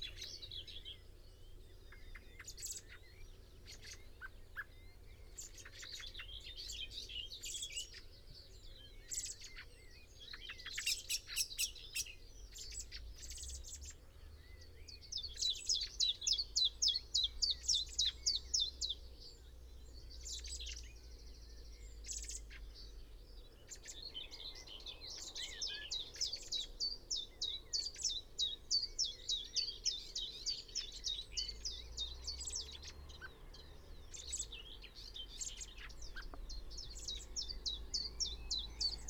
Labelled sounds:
Common Blackbird (Turdus merula)